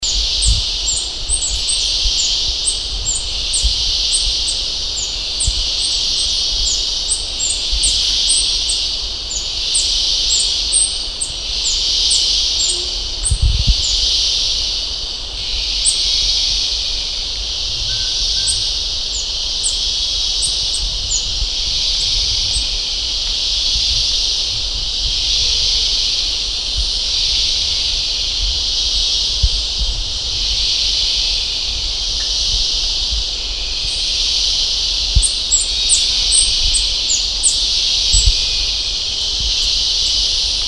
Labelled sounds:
Stripe-throated Hermit (Phaethornis striigularis)
- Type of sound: song
- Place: El Ceibo Station, Braulio Carrillo National Park, Costa Rica
- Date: 2009-06-12